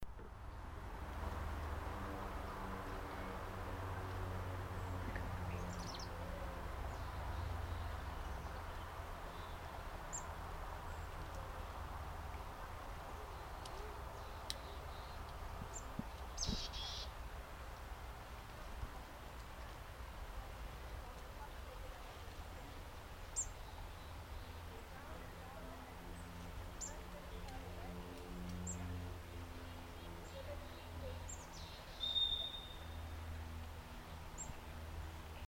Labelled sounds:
Mountain Chickadee (Poecile gambeli)
- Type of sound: call
- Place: Kirk Hill Natural Area, Gallatin County, Montana, United States
- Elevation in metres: 1700
- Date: 2015-10-18 11:09